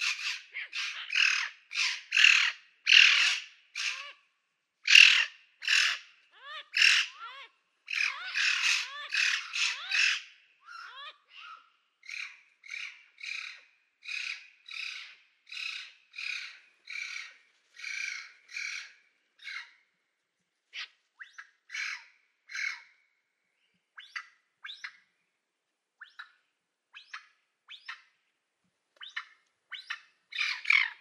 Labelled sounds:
Black-throated Magpie-Jay (Calocitta colliei)
- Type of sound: call